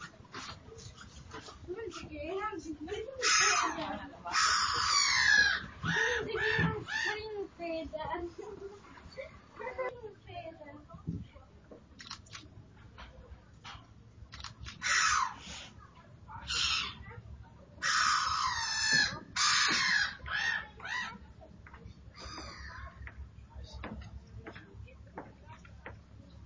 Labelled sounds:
Black-headed Gull (Chroicocephalus ridibundus)
- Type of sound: flight call
- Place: Burano, riva longa, Città Metropolitana di Venezia, Veneto, Italy
- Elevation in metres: 0
- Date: 2017-11-18 16:00
- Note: A non breeding individual probably male was seen and heard, while it was flying and doing agressive displays against others individuals in the island of Burano. Recording distance was 5 meters